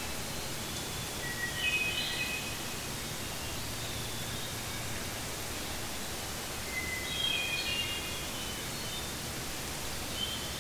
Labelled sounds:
Hermit Thrush (Catharus guttatus)